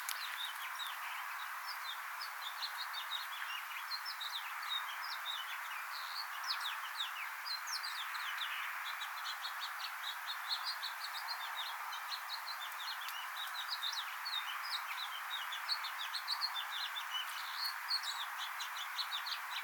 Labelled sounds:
House Finch (Haemorhous mexicanus)
- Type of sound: call
- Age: adult
- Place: Vancouver Island (near Victoria), Capital, British Columbia, Canada
- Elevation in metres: 20
- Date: 2021-10-23 16:20
- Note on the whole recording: Several individuals calling from bushes on southern edge of Swan Lake